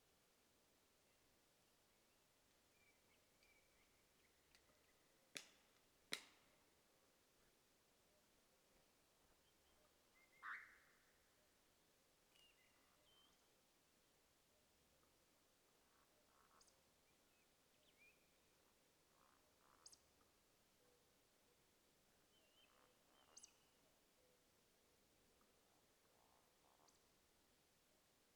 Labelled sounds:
European Nightjar (Caprimulgus europaeus)